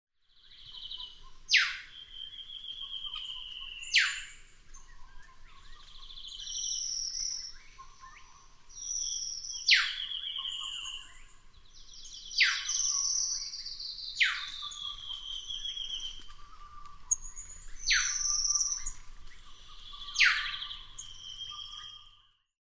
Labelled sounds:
Pollen's Vanga (Xenopirostris polleni)
- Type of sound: song
- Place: Ranomafana National Park, Fianarantsoa, Madagascar
- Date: 2012-10-20 09:00